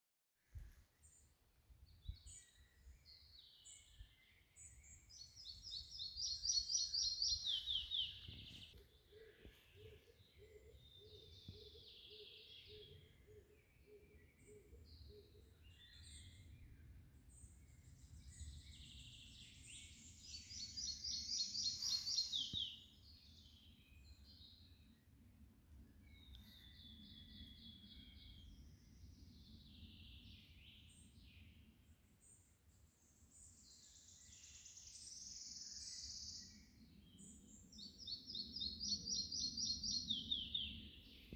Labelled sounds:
Red-breasted Flycatcher (Ficedula parva)
- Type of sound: song
- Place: Gmina Rogoźno, obornicki, wielkopolskie, Poland
- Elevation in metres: 110
- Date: 2021-05-18 08:30